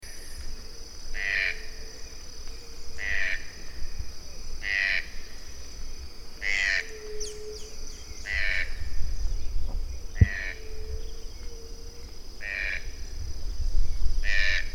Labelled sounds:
Green-billed Toucan (Ramphastos dicolorus)
- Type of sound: song
- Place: Forestal Belga (Cruce Caballero), San Pedro, Misiones, Argentina
- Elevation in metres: 420
- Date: 2019-10-21 08:00
- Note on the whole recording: BLL537-23 "AVES ARGENTINAS/AOP Inventario Fauna"